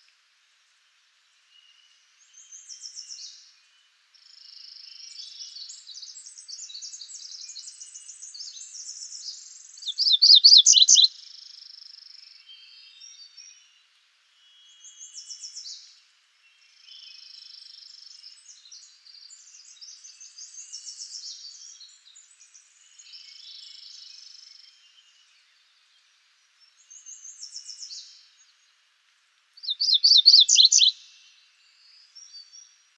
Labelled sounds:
MacGillivray's Warbler (Geothlypis tolmiei)
- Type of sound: song